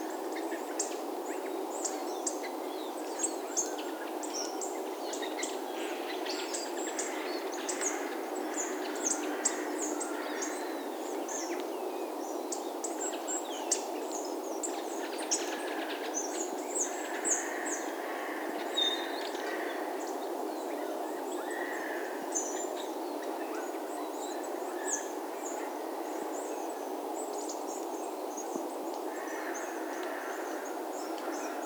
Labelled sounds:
Hawfinch (Coccothraustes coccothraustes)